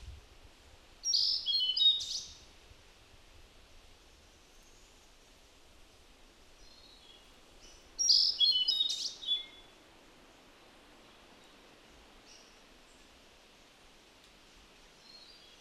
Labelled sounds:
Black-headed Nightingale-Thrush (Catharus mexicanus)
- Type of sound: song